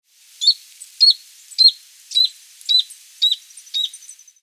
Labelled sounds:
Freckle-breasted Thornbird (Phacellodomus striaticollis)
- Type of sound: song
- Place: Ceibas, Entre Rios, Argentina
- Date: 2000-12-18